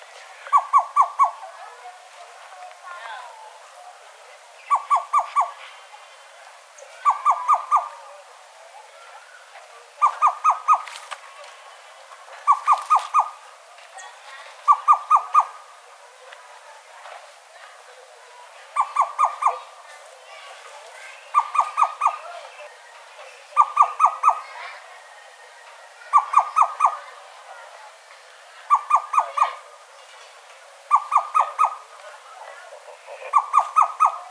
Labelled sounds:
Madagascar Cuckoo (Cuculus rochii)
- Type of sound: call
- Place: Morondava, Toliara, Madagascar
- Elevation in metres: 10
- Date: 2015-11-20 17:00